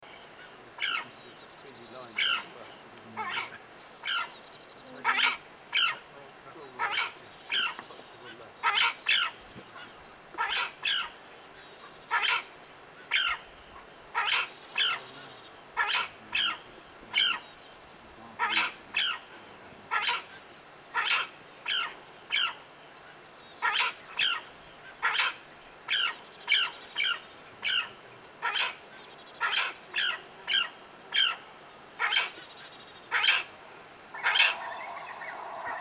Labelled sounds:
Szechenyi's Monal-Partridge (Tetraophasis szechenyii)
- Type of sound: call
- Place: Yushu Zangzuzizhizhou, Qinghai Sheng, China
- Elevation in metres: 3900
- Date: 2005-08-14 14:00
- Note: Calling from opposite hillside